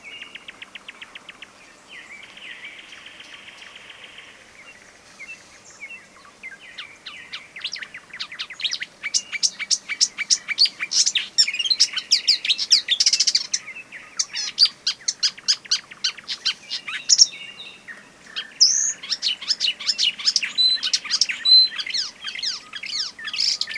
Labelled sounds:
Marsh Warbler (Acrocephalus palustris)
- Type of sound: song